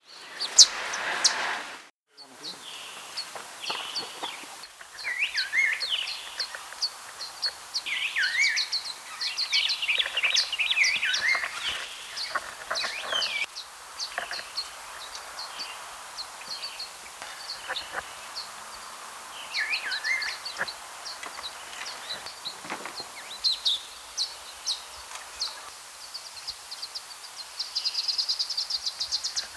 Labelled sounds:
Sinai Rosefinch (Carpodacus synoicus)
- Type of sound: begging call, call, flight call
- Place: Dead Sea Region, Be'er Sheva, South District, Israel
- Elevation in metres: -270
- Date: 2016-04-10 08:00